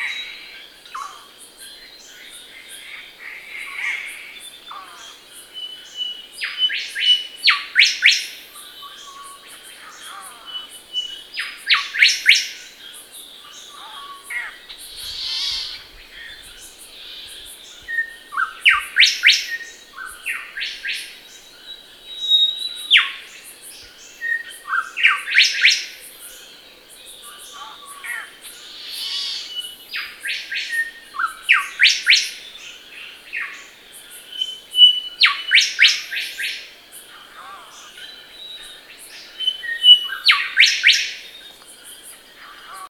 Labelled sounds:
Hooded Whistler (Pachycephala implicata)
- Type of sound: song